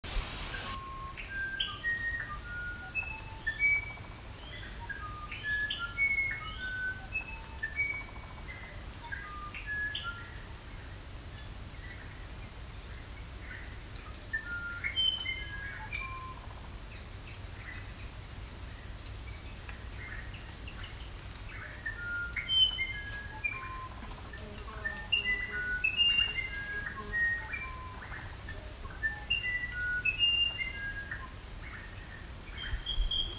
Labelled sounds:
Musician Wren (Cyphorhinus arada)
- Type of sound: song
- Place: Centro de Investigación y Conservación de Río Los Amigos (CICRA), Peru
- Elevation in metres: 260
- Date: 2018-06-24 07:30